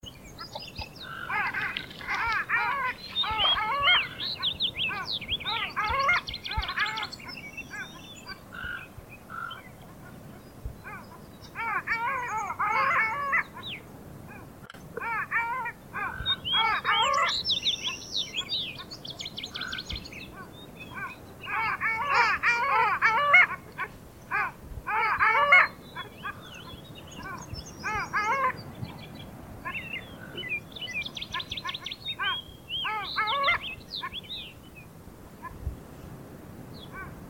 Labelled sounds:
Long-tailed Duck (Clangula hyemalis)
- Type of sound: call
- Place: Nome Eastside Park, Nome, Alaska, United States
- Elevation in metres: 0
- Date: 2018-05-25 08:00